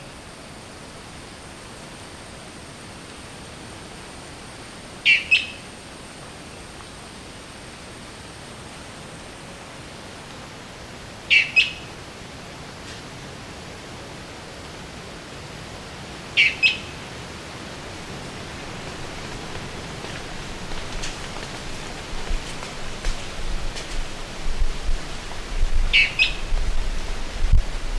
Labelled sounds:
Dwarf Tyrant-Manakin (Tyranneutes stolzmanni)